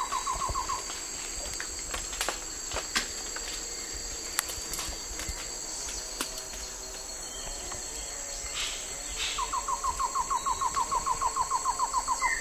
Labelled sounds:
Cocha Antshrike (Thamnophilus praecox)
- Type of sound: song